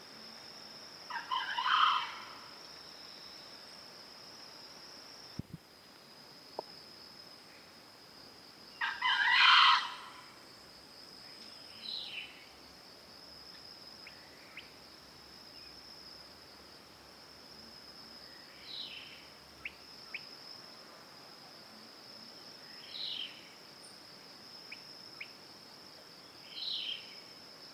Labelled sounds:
Green Junglefowl (Gallus varius)
- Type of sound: call
- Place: Waigete, Kabupaten Sikka, Nusa Tenggara Timur, Indonesia
- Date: 1998-09-15